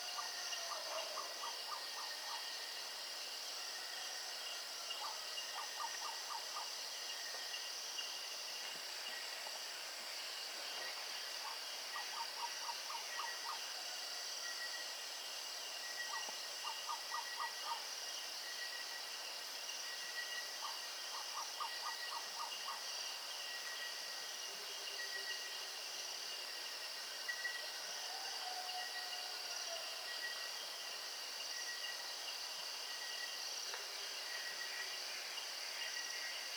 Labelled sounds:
Bates's Nightjar (Caprimulgus batesi)
- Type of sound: song